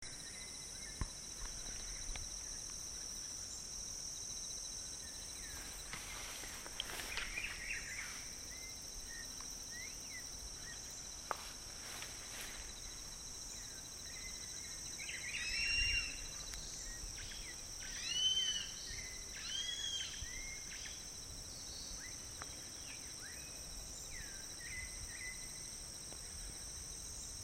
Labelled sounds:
Zone-tailed Hawk (Buteo albonotatus)
- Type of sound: flight call
- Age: juvenile
- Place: Hacienda Montecristo coffee plantation, Veracruz, Departamento de Copán, Honduras
- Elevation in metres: 1100
- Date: 2017-06-13 10:00
- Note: Juvenile calling while soaring low near the adult, begins at 0:16 seconds